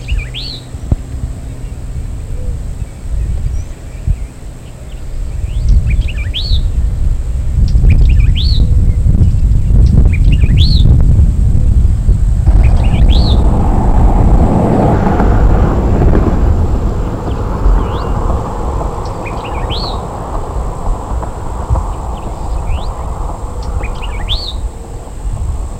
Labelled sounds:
White-eyed Vireo (Vireo griseus)
- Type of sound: song